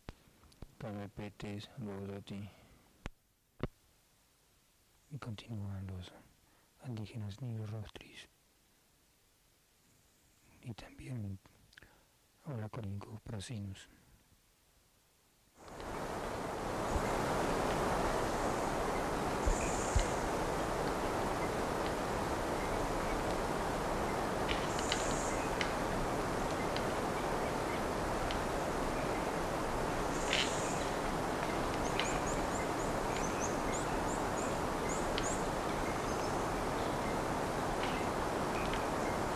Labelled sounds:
Black-billed Mountain Toucan (Andigena nigrirostris)
- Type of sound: non vocal